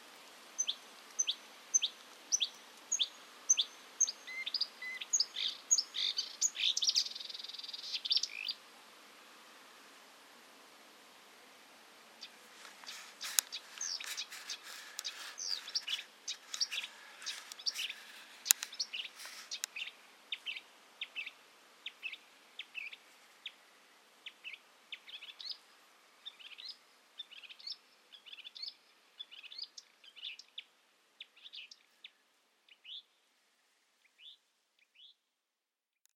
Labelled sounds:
Marsh Warbler (Acrocephalus palustris)
- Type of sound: song